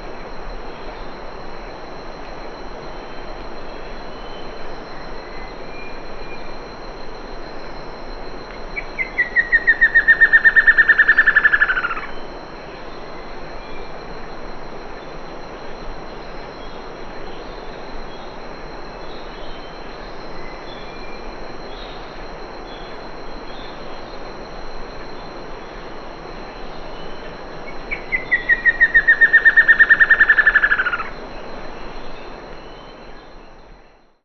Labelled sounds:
Scarlet-rumped Trogon (Harpactes duvaucelii)
- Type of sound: song